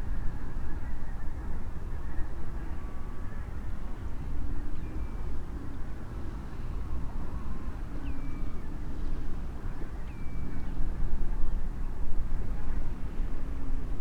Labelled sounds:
Pink-footed Goose (Anser brachyrhynchus)